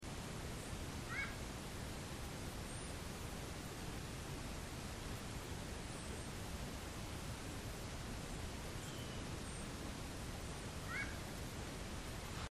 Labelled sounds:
White-necked Thrush (Turdus albicollis)
- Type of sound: call
- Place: PARNA da Lagoa do Peixe, Tavares, Rio Grande do Sul, Brazil
- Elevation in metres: 0
- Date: 2011-09-21 08:00